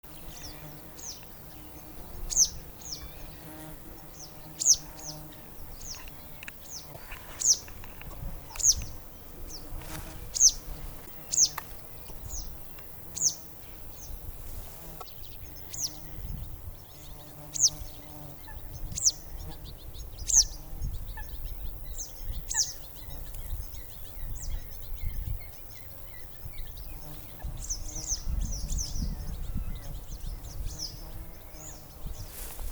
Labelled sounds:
Citrine Wagtail (Motacilla citreola)
- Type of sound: alarm call
- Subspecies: werae
- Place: Staroye Kotyakovo, Batyrevskiy rayon, Chuvash Republic, Russian Federation
- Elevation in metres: 180
- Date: 2014-07-24 08:30